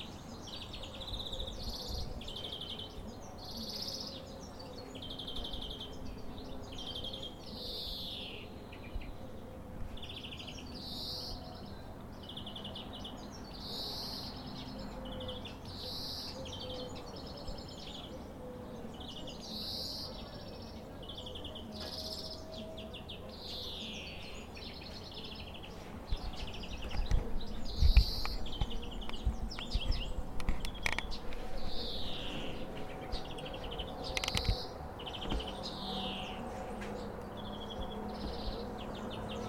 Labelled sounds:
European Greenfinch (Chloris chloris)
- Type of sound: song